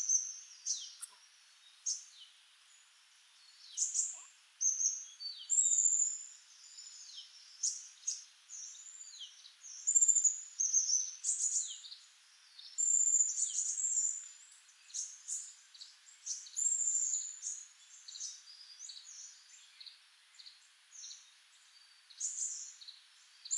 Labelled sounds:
Black-throated Sunbird (Aethopyga saturata)
- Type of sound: song